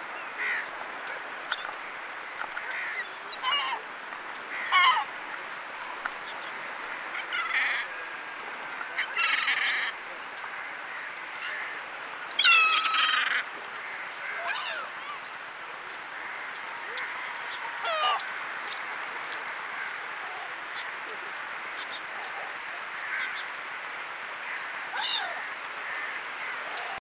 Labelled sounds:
Lesser Black-backed Gull (Larus fuscus)
- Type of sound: call